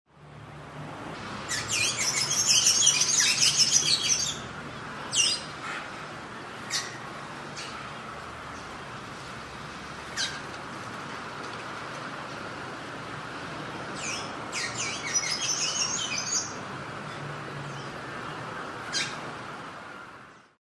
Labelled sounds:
Blue-grey Tanager (Thraupis episcopus)
- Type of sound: song
- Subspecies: quaesita
- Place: Parque Universitario (PUEAR), Universidad Nacional de Loja, Loja, Ecuador
- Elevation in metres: 2300
- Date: 2015-11-21 10:30